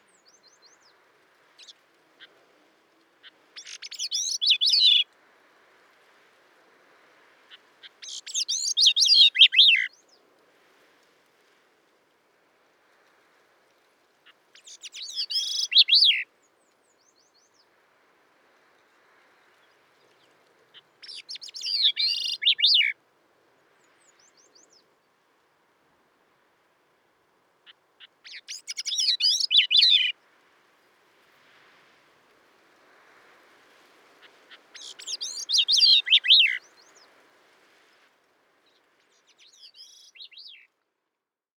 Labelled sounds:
Grey-cheeked Thrush (Catharus minimus)
- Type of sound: song